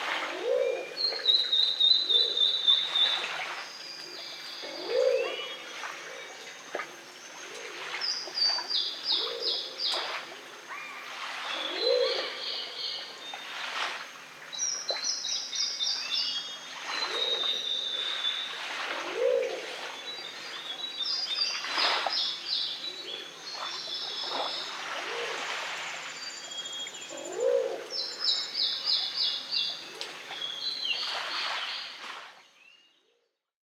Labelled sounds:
Yellow-bellied Longbill (Toxorhamphus novaeguineae)
- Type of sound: song